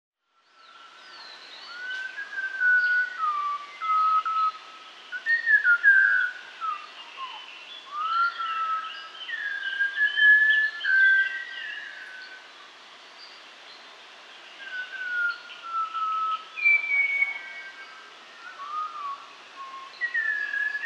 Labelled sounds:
Malabar Whistling Thrush (Myophonus horsfieldii)
- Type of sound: song
- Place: Munnar, Idukki County, Kerala, India
- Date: 2017-04-15 5:45